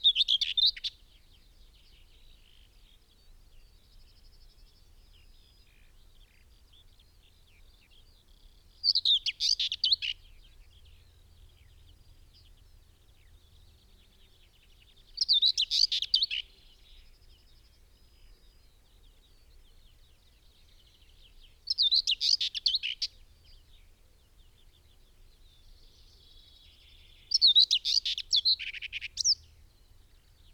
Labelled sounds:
Common Whitethroat (Curruca communis)
- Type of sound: song